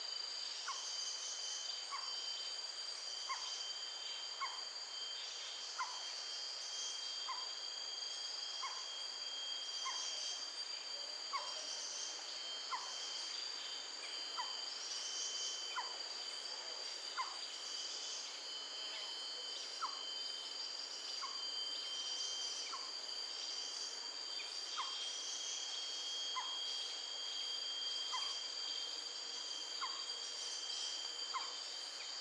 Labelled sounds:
Chestnut-bellied Malkoha (Phaenicophaeus sumatranus)
- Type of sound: call
- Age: adult
- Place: Lenggor, Mersing District (near Kahang), Johor, Malaysia
- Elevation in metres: 60
- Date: 2023-07-23 08:47
- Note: two birds seen; might be a pair